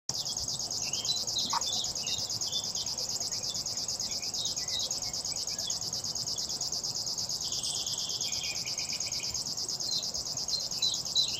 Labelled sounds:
River Warbler (Locustella fluviatilis)
- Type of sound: song
- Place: Dahme-Spreewald (near Heidesee), Brandenburg, Germany
- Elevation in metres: 40
- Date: 2015-05-19 05:40